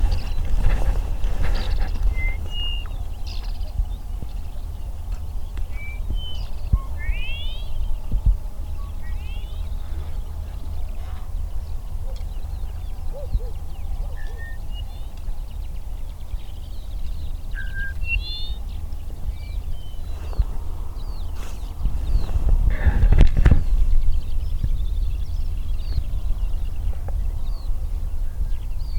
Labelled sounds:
Dupont's Lark (Chersophilus duponti)
- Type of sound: song
- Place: Ait Ayach, Khenifra Province, Drâa-Tafilalet, Morocco
- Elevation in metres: 1500
- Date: 2018-04-04 07:45